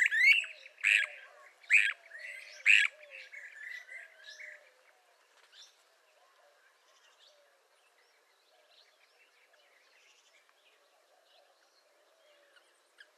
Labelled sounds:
Brown-crested Flycatcher (Myiarchus tyrannulus)
- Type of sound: call